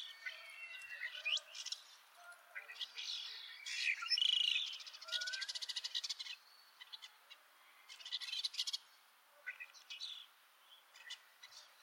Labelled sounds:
Spotless Starling (Sturnus unicolor)
- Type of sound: song